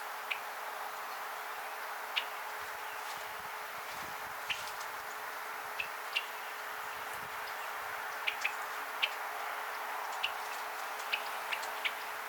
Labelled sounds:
Red-winged Blackbird (Agelaius phoeniceus)
- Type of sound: song